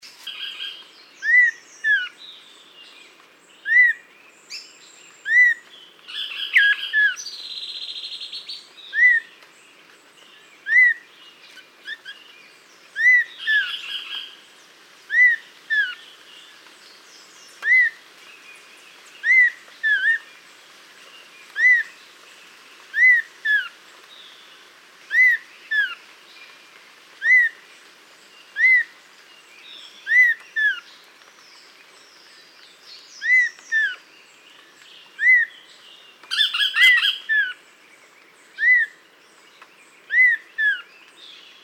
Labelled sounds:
Large-headed Flatbill (Ramphotrigon megacephalum)
- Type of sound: song
- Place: Parque do Zizo, Sao Paulo State, Brazil
- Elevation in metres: 700
- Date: 2006-11-10 06:01
- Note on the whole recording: Humid forest with bamboo